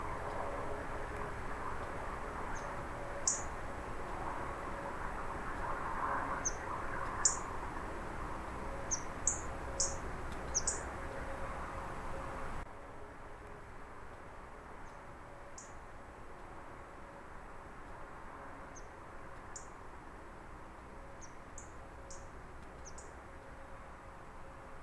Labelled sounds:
Grey Wagtail (Motacilla cinerea)
- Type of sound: call, flight call
- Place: Stiens, Leeuwarden, Friesland, Netherlands
- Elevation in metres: 0
- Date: 2021-11-05 07:19
- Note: Zoom H5 recording. First halve noise reduction/amplification. Second halve unedited. Twice the same sound. I was wondering if anyone can tell me if this is M. alba or cinerea? I never seem to be able to tell them apart by sound